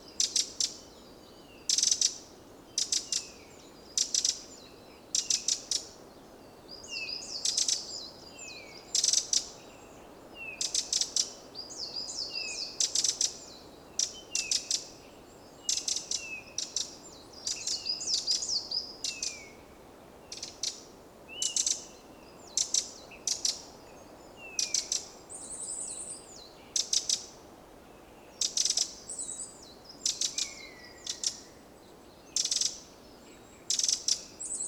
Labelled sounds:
Eurasian Wren (Troglodytes troglodytes)
- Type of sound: call